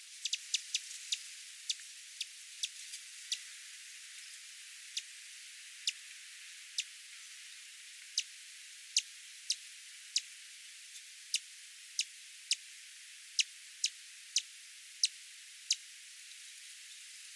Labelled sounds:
Lucifer Sheartail (Calothorax lucifer)
- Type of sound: call
- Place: Terlingua, Brewster County, Texas, United States
- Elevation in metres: 900
- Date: 2015-03-26 12:00